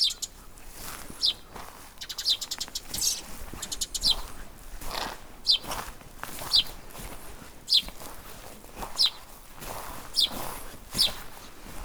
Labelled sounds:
Eurasian Tree Sparrow (Passer montanus)